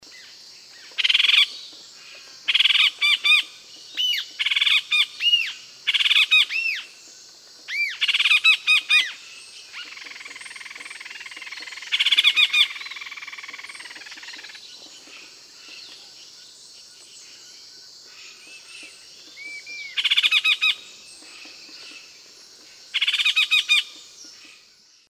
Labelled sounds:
Yellow-tufted Woodpecker (Melanerpes cruentatus)
- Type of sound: song
- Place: Borba, Amazonas, Brazil
- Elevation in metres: 30
- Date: 2004-08-14 07:21